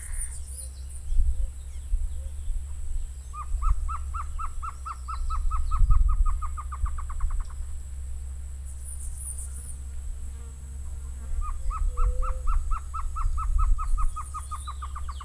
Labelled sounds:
Great Antshrike (Taraba major)
- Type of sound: song